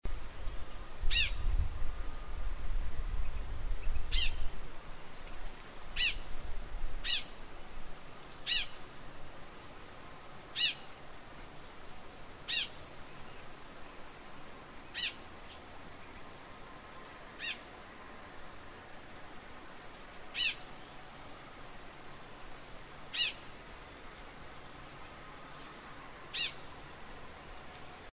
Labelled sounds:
Crimson-backed Tanager (Ramphocelus dimidiatus)
- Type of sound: call
- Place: Pipeline Road, Panama
- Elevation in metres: 70
- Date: 2008-02-25 07:00